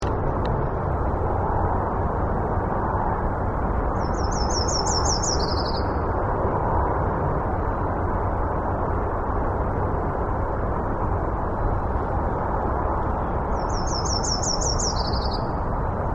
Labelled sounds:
Myrtle Warbler (Setophaga coronata)
- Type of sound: song
- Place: Halifax, Halifax Regional Municipality, Nova Scotia, Canada
- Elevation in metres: 60
- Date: 2015-05-04 07:30
- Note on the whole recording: Bird singing from perch at top of tree. Traffic noise in background. Call note in background of recording is assumed to be a Hermit Thrush, but it was a bit atypical in quality for a HETH. Background bird not seen